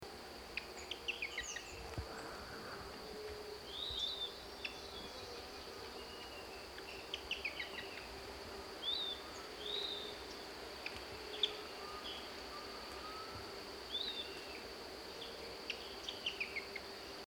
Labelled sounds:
Pearly-vented Tody-Tyrant (Hemitriccus margaritaceiventer)
- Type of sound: song
- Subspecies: margaritaceiventer
- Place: Pousada Piuval, Transpantaneira km 12, Poconé, MT, Brazil
- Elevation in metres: 120
- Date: 2020-11-04 08:00